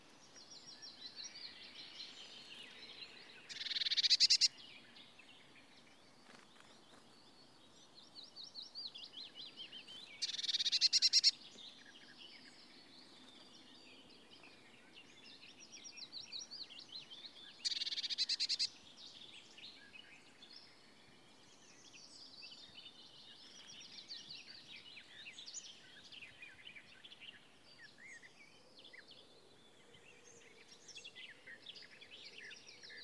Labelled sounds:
Eurasian Blue Tit (Cyanistes caeruleus)
- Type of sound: alarm call
- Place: Säterdalen, Sweden
- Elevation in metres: 100
- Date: 2014-05-29 05:06
- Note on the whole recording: A single bird moving around at low height in a small birch close to an open field. Sunny weather